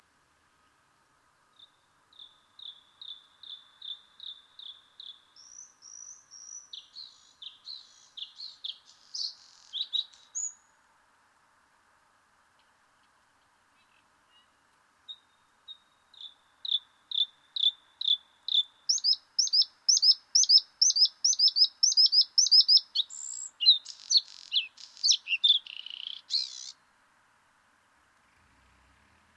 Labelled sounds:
Bluethroat (Luscinia svecica)
- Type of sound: song
- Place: Sandouville, Seine-Maritime, Normandie, France
- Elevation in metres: 0
- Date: 2019-05-02 00:00
- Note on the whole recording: Recorded with Tascam DR05 and parabole Wildtroncis. Aire de la Baie de Seine